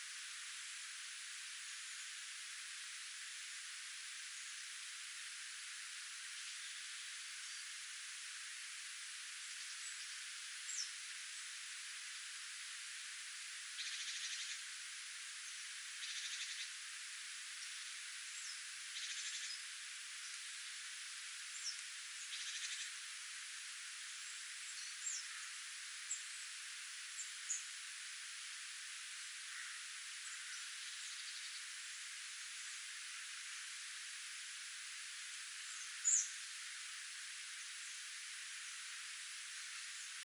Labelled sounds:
Hawfinch (Coccothraustes coccothraustes)
- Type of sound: call